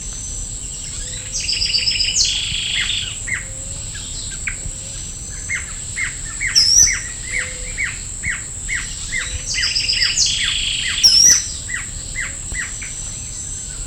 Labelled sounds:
Black-crested Antshrike (Sakesphorus canadensis)
- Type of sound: call
- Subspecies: intermedius
- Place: Guataparo area, Carabobo, Venezuela
- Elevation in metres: 500
- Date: 1995-05-27 08:30
- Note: ID certainty 100%. (Archiv. tape 18 side A track 18 seq. A)